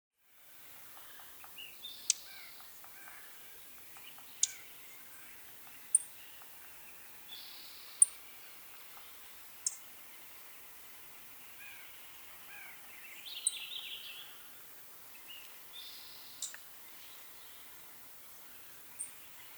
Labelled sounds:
Dark-eyed Junco (Junco hyemalis)
- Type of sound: call
- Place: Mount Laguna, Desert View Rd, San Diego County, California, United States
- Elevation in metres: 1800
- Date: 2022-06-08 06:00
- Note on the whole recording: tink & smack calls